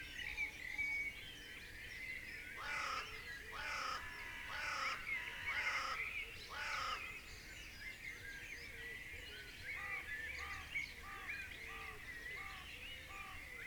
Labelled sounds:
Carrion Crow (Corvus corone)
- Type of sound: call
- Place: Ryedale District (near Helperthorpe), North Yorkshire, England, United Kingdom
- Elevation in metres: 70
- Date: 2017-04-09 05:12